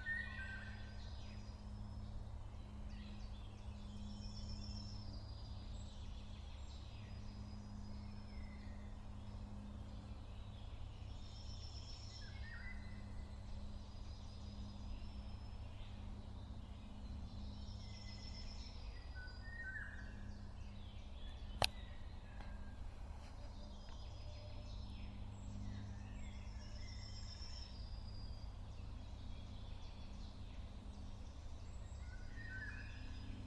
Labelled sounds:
Eurasian Golden Oriole (Oriolus oriolus)
- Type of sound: song